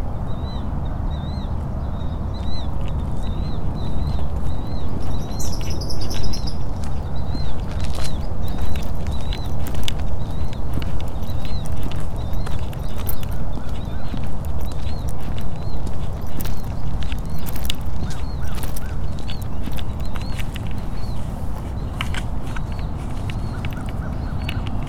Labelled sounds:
Killdeer (Charadrius vociferus)
- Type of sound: call